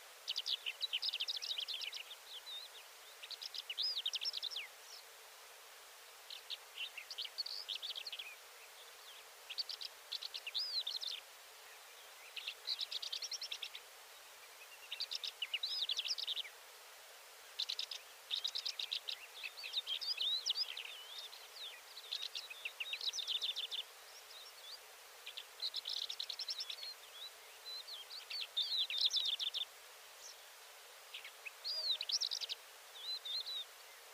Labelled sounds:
Greater Short-toed Lark (Calandrella brachydactyla)
- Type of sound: call